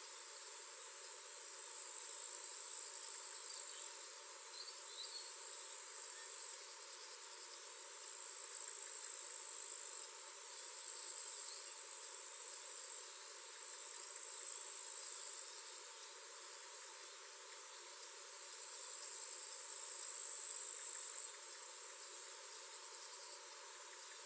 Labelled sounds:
European Robin (Erithacus rubecula)
- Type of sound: song